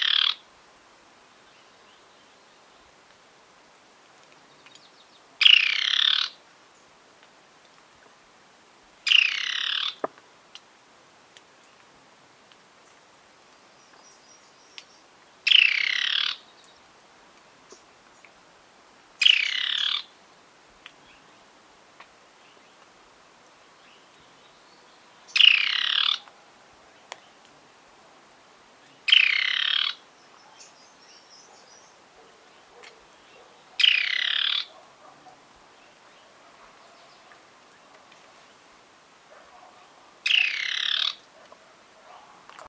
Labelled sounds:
Grey-headed Antbird (Ampelornis griseiceps)
- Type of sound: song